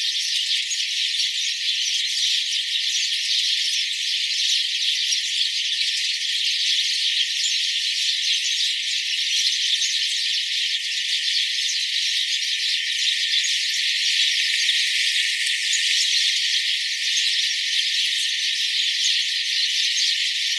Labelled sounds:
Eurasian Tree Sparrow (Passer montanus)